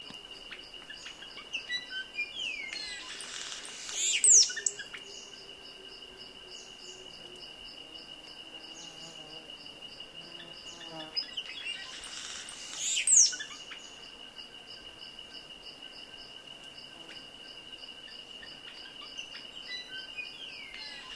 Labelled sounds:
Red-headed Malimbe (Malimbus rubricollis)
- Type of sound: song
- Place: Parc National d'Azagny, Ivory Coast
- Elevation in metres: 10
- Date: 2017-05-02 10:30
- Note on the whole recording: One male singing still on a branch